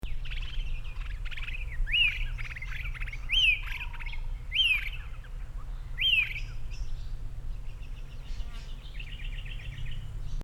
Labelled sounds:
Yellow Honeyeater (Stomiopera flava)
- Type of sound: song
- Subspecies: addenda
- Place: Bowling Green National Park, QLD, Australia
- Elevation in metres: 3
- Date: 2010-10-28 9:00
- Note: This species sometimes duets, not sure if there are multiple individuals singing here